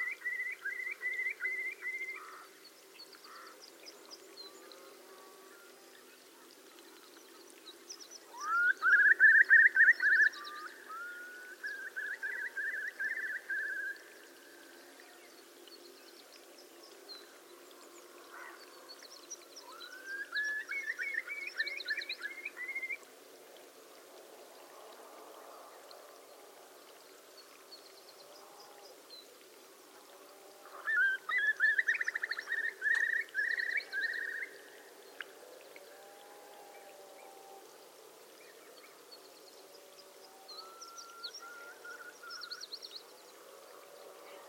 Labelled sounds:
Eurasian Curlew (Numenius arquata)
- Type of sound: song